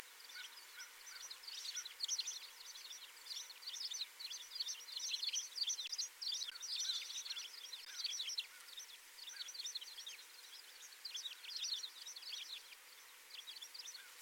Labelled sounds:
American Tree Sparrow (Spizelloides arborea)
- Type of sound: birds, flock calls
- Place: Lower Moreland (near Huntingdon Valley), Montgomery, Pennsylvania 40 call, about, United States
- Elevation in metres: 30
- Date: 2016-01-31 15:00